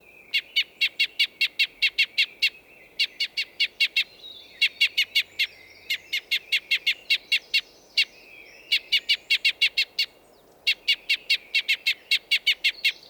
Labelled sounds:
Red Crossbill (Loxia curvirostra)
- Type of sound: anxiety/excitement, call
- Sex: male
- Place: Harwood Forest, Northumberland, England, United Kingdom
- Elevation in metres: 280
- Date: 2008-04-09 11:30
- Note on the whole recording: 'tep' call single male; unprocessed